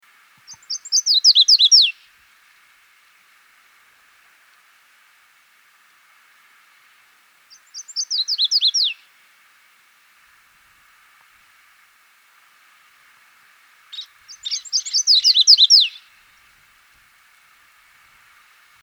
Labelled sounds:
Mangrove Warbler (Setophaga petechia)
- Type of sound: song
- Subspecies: gundlachi
- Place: Cayo Peradon Grande, Cuba
- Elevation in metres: 0
- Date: 2015-04-20